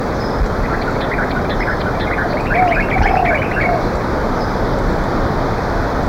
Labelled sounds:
Yellow-vented Bulbul (Pycnonotus goiavier)
- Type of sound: song
- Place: Kuta Beach, Bali, Indonesia
- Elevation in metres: 10
- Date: 1997-08-17